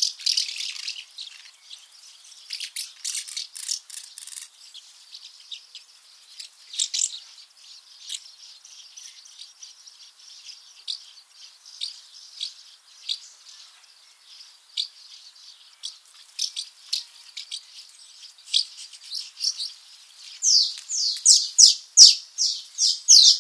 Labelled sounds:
Common House Martin (Delichon urbicum)